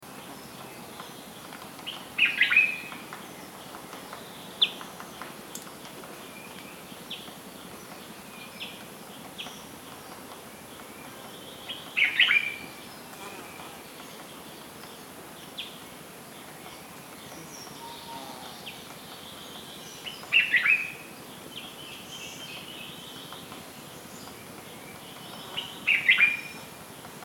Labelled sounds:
Dark-capped Bulbul (Pycnonotus tricolor)
- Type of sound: call
- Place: Gwassi Hills, Kenya
- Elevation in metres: 2200
- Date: 2015-10-28 14:30